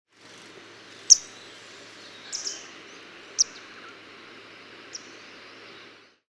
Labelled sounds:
Grey Wagtail (Motacilla cinerea)